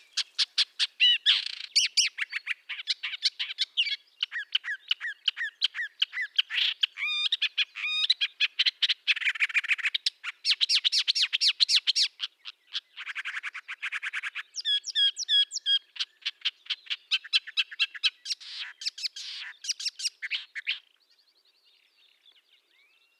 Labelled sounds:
Thick-billed Warbler (Arundinax aedon)
- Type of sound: song